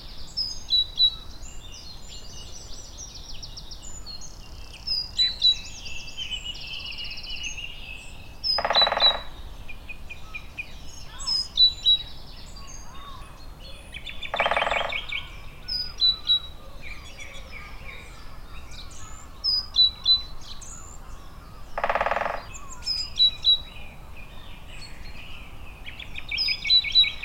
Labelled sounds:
Great Spotted Woodpecker (Dendrocopos major)
- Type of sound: drumming